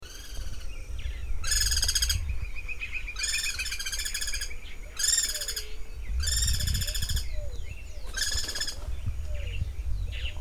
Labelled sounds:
Guira Cuckoo (Guira guira)
- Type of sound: song
- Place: Forestal Belga (Cruce Caballero), San Pedro, Misiones, Argentina
- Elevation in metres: 420
- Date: 2019-10-20 10:00
- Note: BLL536-10 "AVES ARGENTINAS/AOP Inventario Fauna"